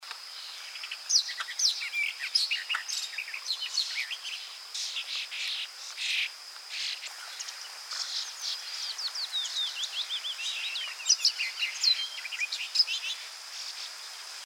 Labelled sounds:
Barred Warbler (Curruca nisoria)
- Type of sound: song
- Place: Racimierz, Western Pomerania, Poland
- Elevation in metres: 10
- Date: 2020-05-20 12:30